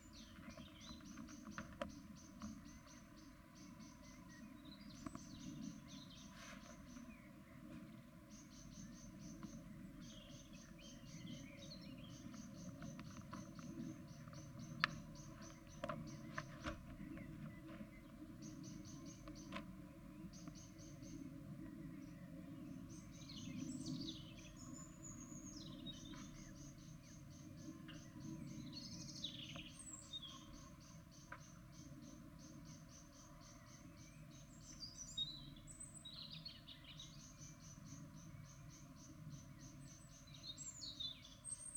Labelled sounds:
Common Blackbird (Turdus merula)